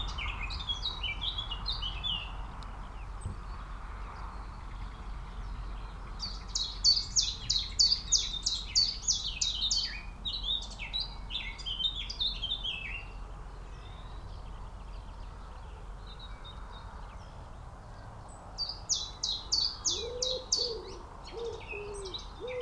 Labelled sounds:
Common Chiffchaff (Phylloscopus collybita)
- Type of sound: song